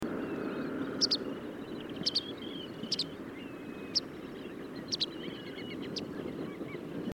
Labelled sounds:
White Wagtail (Motacilla alba)
- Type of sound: call
- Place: Barr al Hikman: Shannah area, Oman
- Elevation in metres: 0
- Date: 2010-02-05 17:00
- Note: Bird seen, ssp assumed